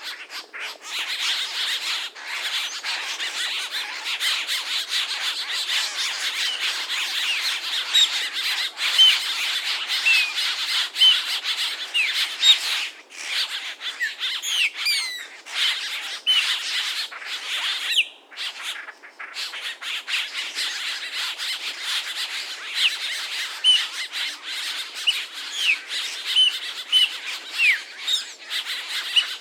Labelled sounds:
Chopi Blackbird (Gnorimopsar chopi)
- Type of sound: Attack calls, Collective Calls, alarm call, call, sex uncer
- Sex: female, male
- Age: adult
- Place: Chapada dos Guimarães, Chapada dos Guimarães, Mato Grosso, Brazil
- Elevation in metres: 800
- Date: 2019-11-13 11:00
- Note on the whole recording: This is a recording of a big group of Chopi Blackbirds attacking a juvenal owl like a pygmy-owl